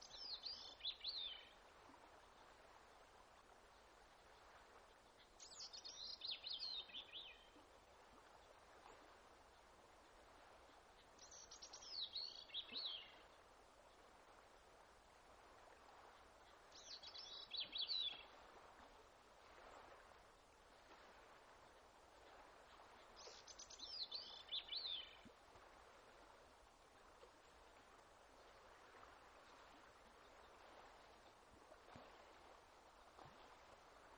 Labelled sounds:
Grey-cheeked Thrush (Catharus minimus)
- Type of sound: song